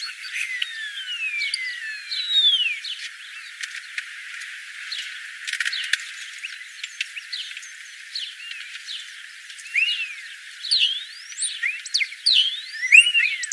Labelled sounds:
Spotless Starling (Sturnus unicolor)
- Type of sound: call, song
- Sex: female, male
- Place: Bajo Guadalentín (near Alhama de Murcia), Murcia, Region of Murcia, Spain
- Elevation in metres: 320
- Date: 2014-05-02 09:30